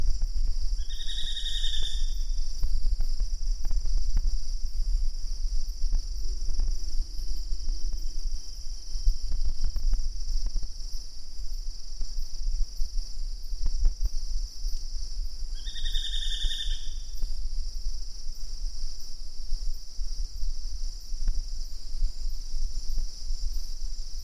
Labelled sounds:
Spangled Drongo (Dicrurus bracteatus)
- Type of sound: call
- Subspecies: morotensis
- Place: East Morotai, Morotai Island, North Maluku, Indonesia
- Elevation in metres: 540
- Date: 2014-07-05 13:16
- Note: Calls remind somewhat Rufous-necked Sparrowhawk call. In primary forest